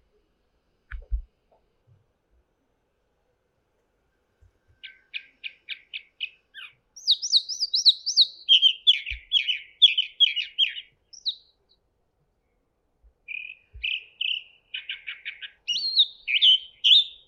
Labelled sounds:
Patagonian Mockingbird (Mimus patagonicus)